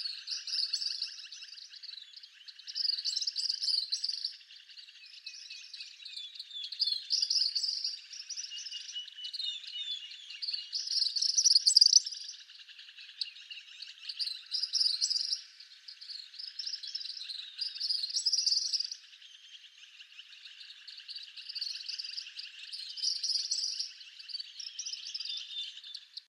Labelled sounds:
Tropical Kingbird (Tyrannus melancholicus)
- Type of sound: dawn song